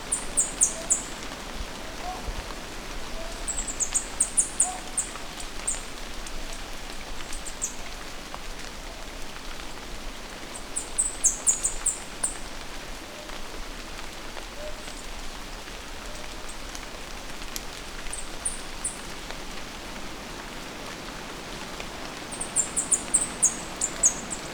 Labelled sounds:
Spectacled Tetraka (Xanthomixis zosterops)
- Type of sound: call